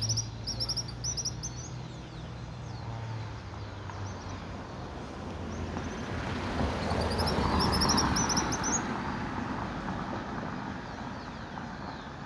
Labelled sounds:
Tropical Kingbird (Tyrannus melancholicus)
- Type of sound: song